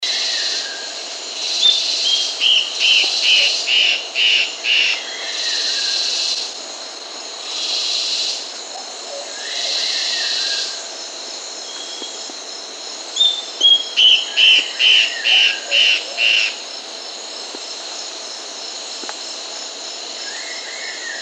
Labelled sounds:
Yellow-browed Antbird (Hypocnemis hypoxantha)
- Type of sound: song
- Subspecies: hypoxantha
- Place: PNN Amacaycau, Leticia, Amazonas, Colombia
- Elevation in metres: 110